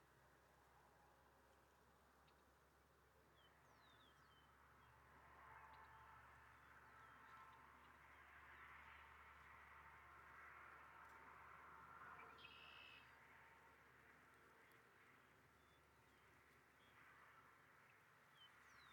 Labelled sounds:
Western Meadowlark (Sturnella neglecta)
- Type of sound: song